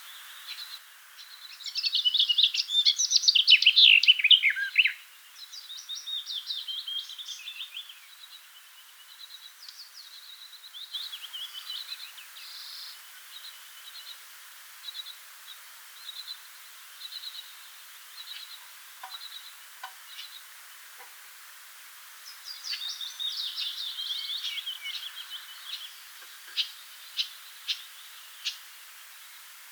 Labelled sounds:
Garden Warbler (Sylvia borin)
- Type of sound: call, song
- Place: Sagelva, Storsteinnes, Balsfjord kommune, Troms og Finnmark, Norway
- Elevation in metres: 90
- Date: 2020-06-20 23:30